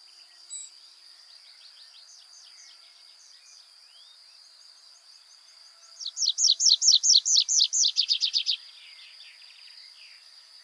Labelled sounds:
Tree Pipit (Anthus trivialis)